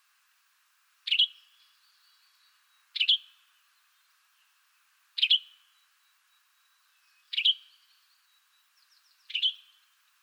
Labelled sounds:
Western Tanager (Piranga ludoviciana)
- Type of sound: vesper calling